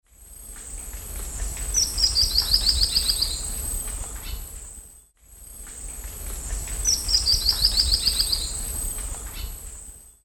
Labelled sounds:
Grey Elaenia (Myiopagis caniceps)
- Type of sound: call, song
- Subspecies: parambae
- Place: Esmeraldas: San Miguel, Río Cayapas, Ecuador
- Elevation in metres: 70